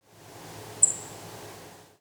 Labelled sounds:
Song Thrush (Turdus philomelos)
- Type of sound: nocturnal flight call
- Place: Cordes-sur-Ciel, Tarn, Occitanie, France
- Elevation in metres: 280
- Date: 2021-10-09 06:35
- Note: High-pass filtered (1000Hz, 6dB). fr2 + clippy em272 + 30cm parabola